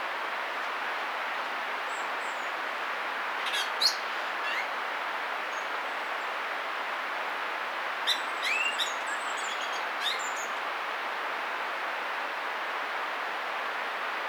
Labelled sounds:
Austral Blackbird (Curaeus curaeus)